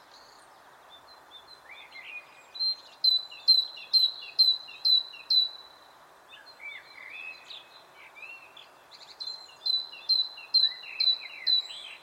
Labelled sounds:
Great Tit (Parus major)